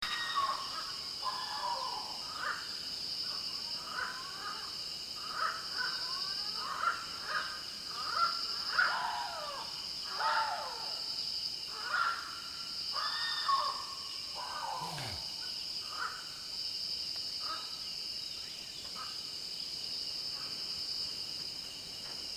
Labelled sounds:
Grey-headed Fish Eagle (Haliaeetus ichthyaetus)
- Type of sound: call
- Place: Seenuggala, Uda Walawa National Park, Sri Lanka
- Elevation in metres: 110
- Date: 2014-10-06 05:30